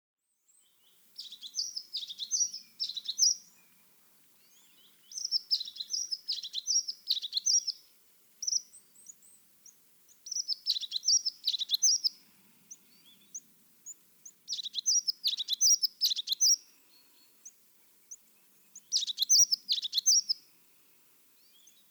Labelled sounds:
European Crested Tit (Lophophanes cristatus)
- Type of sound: song
- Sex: male
- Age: adult
- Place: Rotlia Stange, County of Hedmark, Norway
- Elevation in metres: 150
- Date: 2020-03-07 09:22